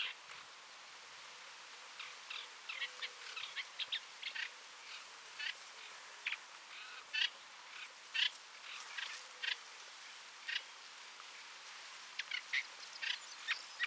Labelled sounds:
Eurasian Reed Warbler (Acrocephalus scirpaceus)
- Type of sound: song